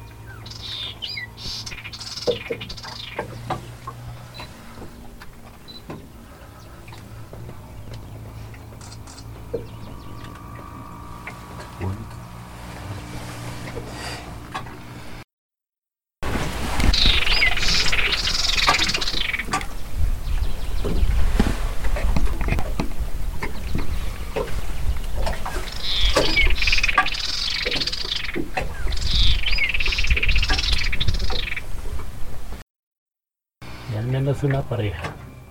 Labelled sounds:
Apolinar's Wren (Cistothorus apolinari)
- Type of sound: song